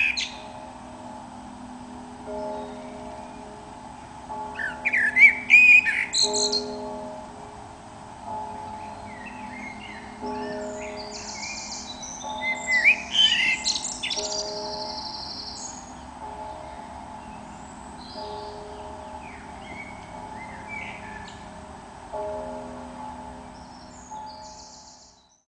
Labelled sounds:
Common Blackbird (Turdus merula)
- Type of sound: song